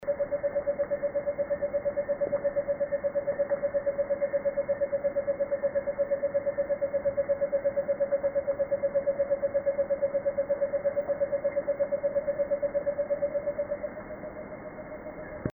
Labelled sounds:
Tawny-bellied Screech Owl (Megascops watsonii)
- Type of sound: song
- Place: Bosque Chagra I / Comunidad Guacamayo - Araracuara ; Solano, Caqueta, Colombia
- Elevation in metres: 130
- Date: 2022-02-16 19:30